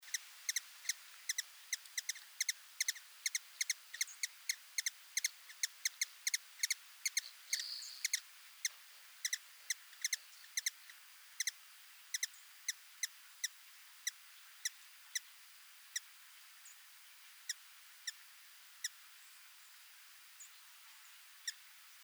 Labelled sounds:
Black-chinned Hummingbird (Archilochus alexandri)
- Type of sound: call
- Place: Portal, Arizona, United States
- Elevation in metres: 1400
- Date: 2013-04-18 17:13
- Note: seeming interaction chorus of two perched, adult male Black-chins; perched near each other near a food source (feeder) (which is also a source of potential mates)